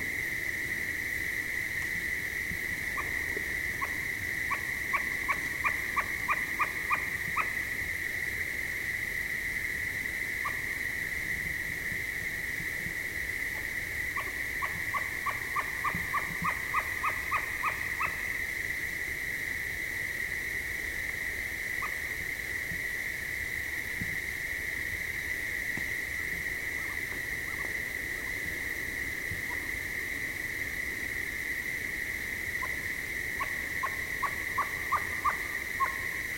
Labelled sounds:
Western Screech Owl (Megascops kennicottii)
- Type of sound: alarm call